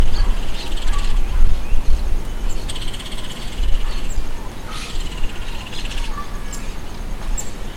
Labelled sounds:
Red-crowned Woodpecker (Melanerpes rubricapillus)
- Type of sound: song
- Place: Aparta Hotel el Oasis, Taganga, Santa Marta, Magdalena, Colombia
- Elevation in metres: 70
- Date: 2017-01-02 06:00
- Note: One individual heard perched in a cactus in arid scrub. Reccording distance was 10 meters